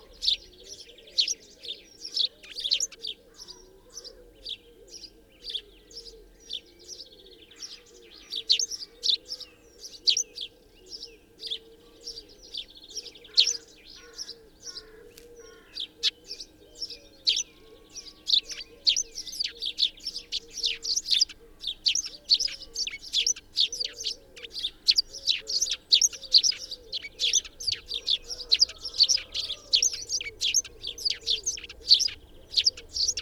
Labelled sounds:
Eurasian Tree Sparrow (Passer montanus)
- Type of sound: call